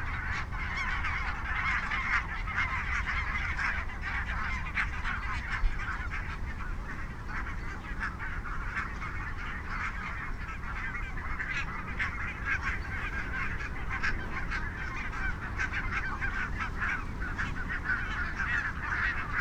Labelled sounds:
Barnacle Goose (Branta leucopsis)